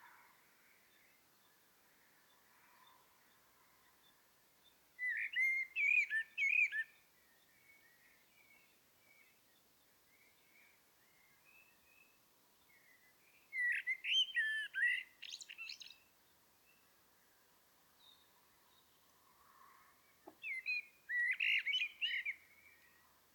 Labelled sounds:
Common Blackbird (Turdus merula)
- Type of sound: song